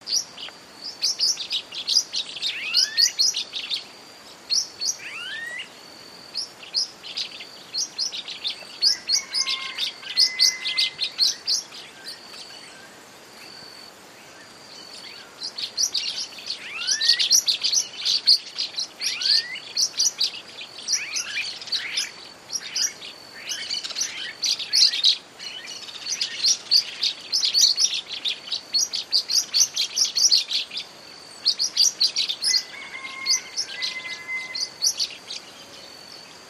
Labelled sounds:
Cobalt-rumped Parrotlet (Forpus xanthopterygius)
- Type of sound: call
- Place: Iguatama, Minas Gerais, Brazil
- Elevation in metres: 700
- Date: 2013-05-03 11:00